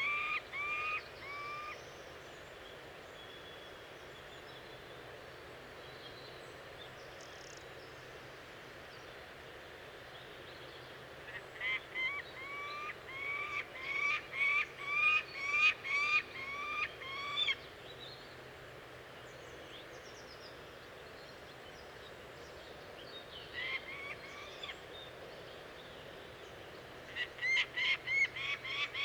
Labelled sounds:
Peregrine Falcon (Falco peregrinus)
- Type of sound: call